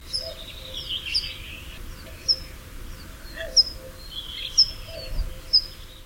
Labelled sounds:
Tree Pipit (Anthus trivialis)
- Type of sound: call
- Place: Toivakka, Jyväskylä, Central Finland, Finland
- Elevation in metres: 180
- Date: 2007-05-11 06:30